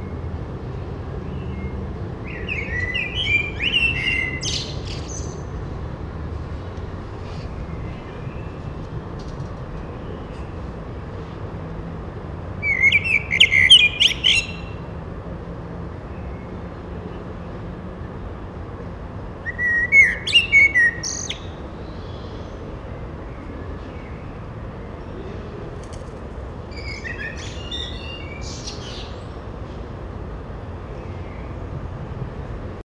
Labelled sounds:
Common Blackbird (Turdus merula)
- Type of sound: song